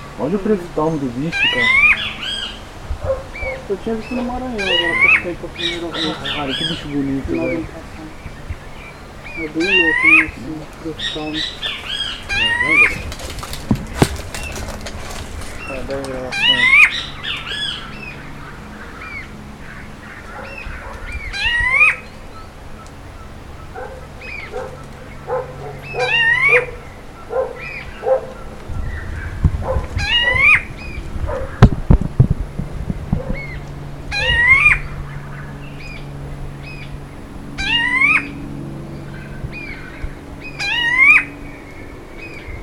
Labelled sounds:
Spectacled Thrush (Turdus nudigenis)
- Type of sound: call